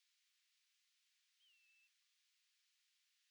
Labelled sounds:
Grey Plover (Pluvialis squatarola)
- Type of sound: nocturnal flight call
- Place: Nieul-sur-Mer, Charente-Maritime, Nouvelle-Aquitaine, France
- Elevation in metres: 40
- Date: 2020-04-04 01:00
- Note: Night recording (2hours) high-pass and low filter post production